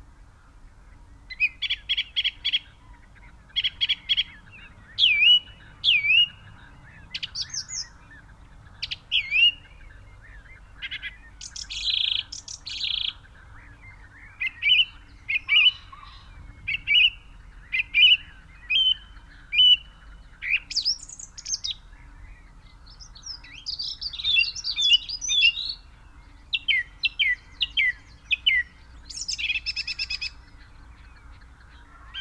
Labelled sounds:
Song Thrush (Turdus philomelos)
- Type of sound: song